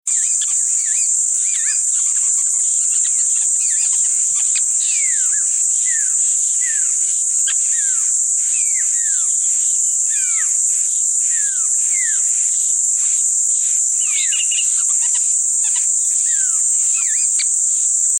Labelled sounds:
Sociable Weaver (Philetairus socius)
- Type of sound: song
- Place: Okaukuejo, Namibia
- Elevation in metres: 1100
- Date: 2009-11-16 5:53